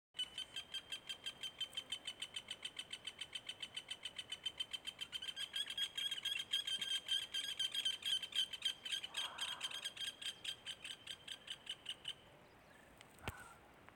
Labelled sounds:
Nubian Woodpecker (Campethera nubica)
- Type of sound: call, duet
- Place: oljoro arusha, Tanzania
- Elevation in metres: 1000
- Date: 2020-02-14 11:39